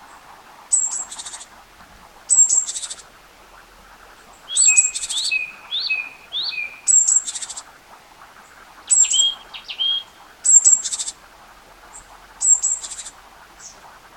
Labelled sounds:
Great Tit (Parus major)
- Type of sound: call